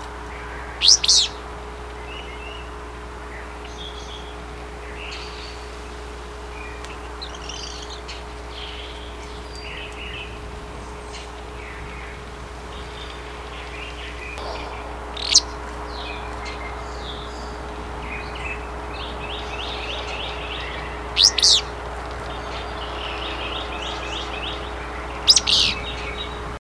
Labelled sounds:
Willow Flycatcher (Empidonax traillii)